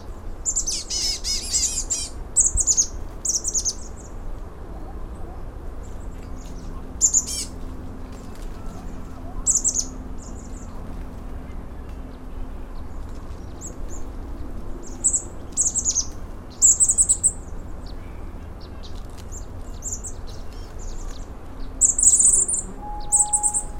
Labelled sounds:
Chestnut-backed Chickadee (Poecile rufescens)
- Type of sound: call